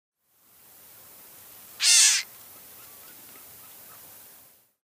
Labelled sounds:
Black-capped Gnatcatcher (Polioptila nigriceps)
- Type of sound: call
- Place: Patagonia Lake SP, Santa Cruz County, Arizona, United States
- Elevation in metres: 1200
- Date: 2016-12-27 12:28